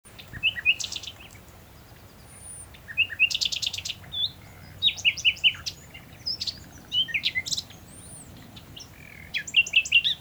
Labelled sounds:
Common Nightingale (Luscinia megarhynchos)
- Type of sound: song
- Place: Torre do Pinhão, Vila Pouca de Aguiar, Vila Real, Portugal
- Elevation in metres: 750
- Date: 2018-04-14 08:30